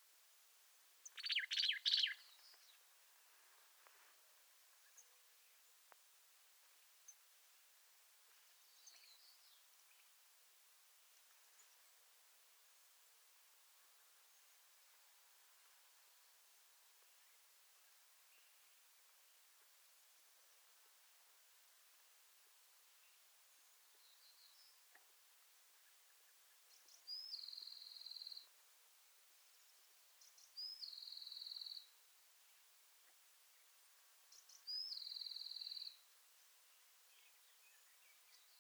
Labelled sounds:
Juniper Titmouse (Baeolophus ridgwayi)